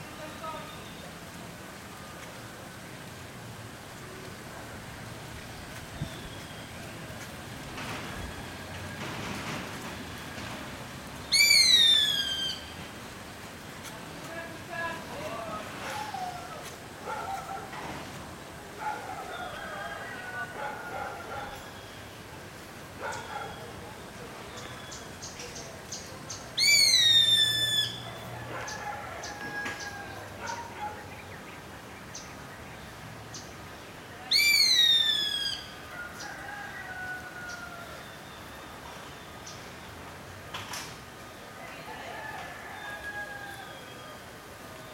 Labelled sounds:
Grey Hawk (Buteo plagiatus)
- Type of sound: call